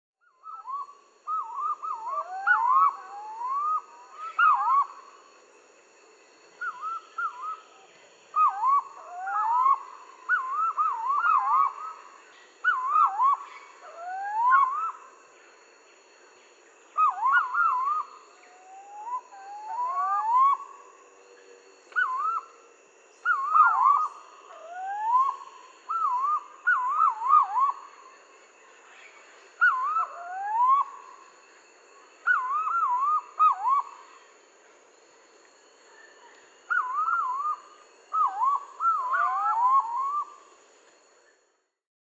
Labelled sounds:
Purple-throated Fruitcrow (Querula purpurata)
- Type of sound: song
- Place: Mozeskreek area, W Suriname, Suriname
- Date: 2014-03-13 08:00